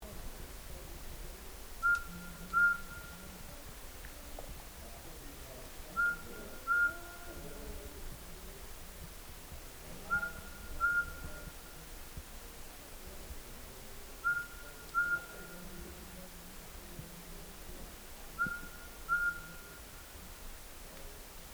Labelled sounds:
Mountain Scops Owl (Otus spilocephalus)
- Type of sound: song
- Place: Bompu, Arunachal Pradesh, India
- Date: 2009-02-15
- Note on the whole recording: Singing above Bompu Camp, Eagle Nest, after dark